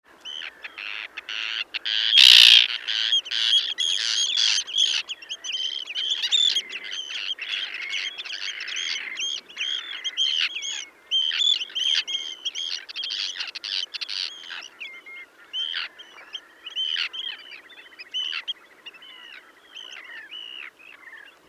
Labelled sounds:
Arctic Tern (Sterna paradisaea)
- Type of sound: Call
- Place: Mývatn, Iceland
- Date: 2011-05-31 17:15